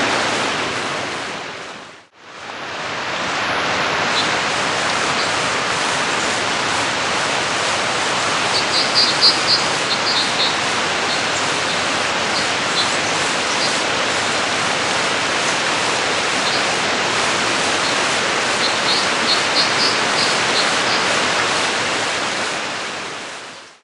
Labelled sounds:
White-capped Dipper (Cinclus leucocephalus)